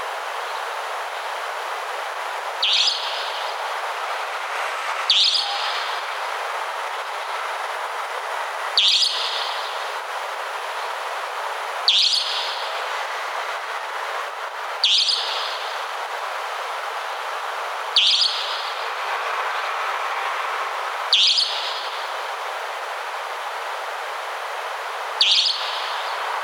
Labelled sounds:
Savanna Nightjar (Caprimulgus affinis)